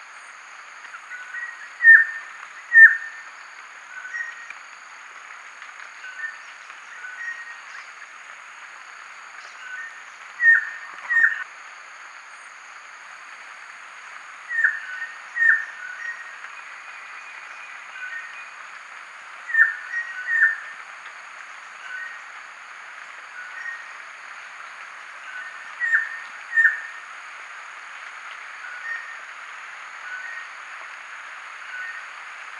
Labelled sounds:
Greater Racket-tailed Drongo (Dicrurus paradiseus)
- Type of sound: song